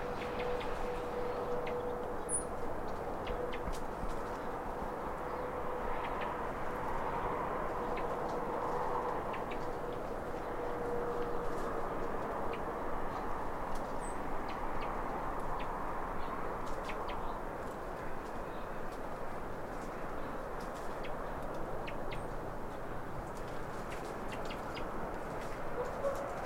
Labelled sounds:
Hermit Thrush (Catharus guttatus)
- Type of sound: call